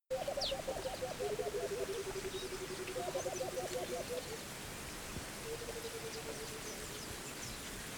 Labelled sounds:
White-browed Coucal (Centropus superciliosus)
- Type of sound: song
- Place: Kilombero river (sailing on the river), near Ifakara bridge, Ulanga, Morogoro Region, Tanzania
- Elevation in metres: 245
- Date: 2019-06-29 09:15